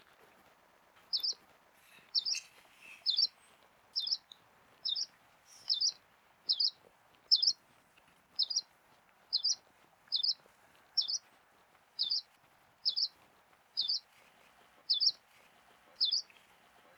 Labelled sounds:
Hume's Leaf Warbler (Phylloscopus humei)
- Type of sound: call
- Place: Peter Lane, Easington, East Riding of Yorkshire, England, United Kingdom
- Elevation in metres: 0
- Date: 2019-11-13 13:30
- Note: The bird was frequenting a roadside hedge, keeping low most of the time and calling frequently